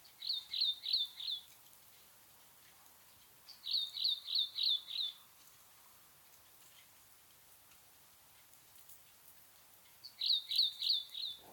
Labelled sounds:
Red Crossbill (Loxia curvirostra)
- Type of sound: song
- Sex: male
- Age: adult
- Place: Le Dévoluy, Hautes-Alpes, Provence-Alpes-Côte d'Azur, France
- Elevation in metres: 1500
- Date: 2021-03-13 11:00